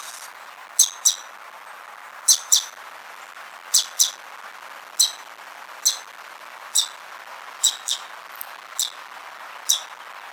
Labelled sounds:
Winter Wren (Troglodytes hiemalis)
- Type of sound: call, song
- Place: I-24 Welcome Center, Marion County, Tennessee, United States
- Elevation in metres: 200
- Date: 2017-01-06 13:00
- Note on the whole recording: Recorded with iPhone SE. Amplification, noise reduction, and high pass filter used in Audacity